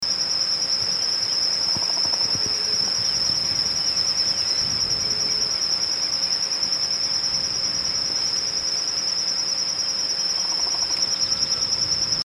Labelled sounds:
Stripe-backed Bittern (Ixobrychus involucris)
- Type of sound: call
- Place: Mostardas, State of Rio Grande do Sul, Brazil
- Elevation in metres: 10
- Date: 2019-11-22 06:30